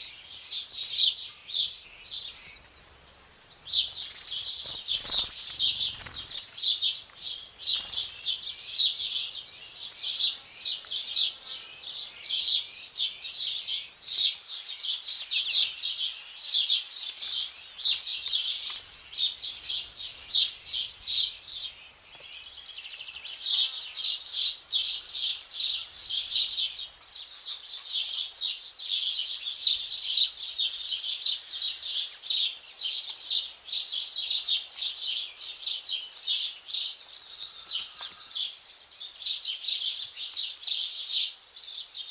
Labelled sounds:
House Sparrow (Passer domesticus)